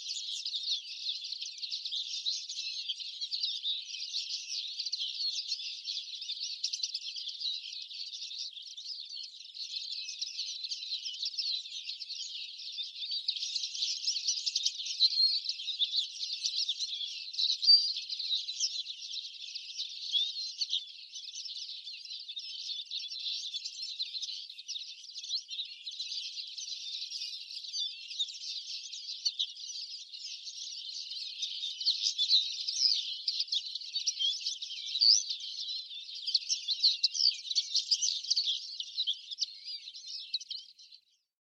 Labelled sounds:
Common Linnet (Linaria cannabina)
- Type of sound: call